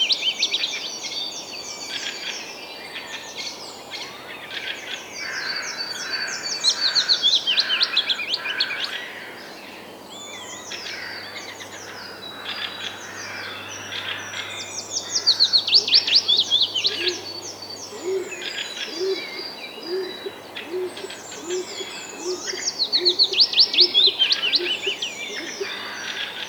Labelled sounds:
Stock Dove (Columba oenas)
- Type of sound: song